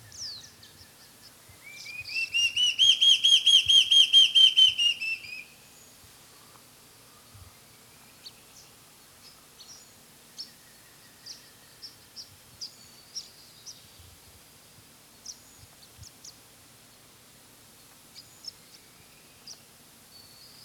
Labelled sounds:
Large-tailed Antshrike (Mackenziaena leachii)
- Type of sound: song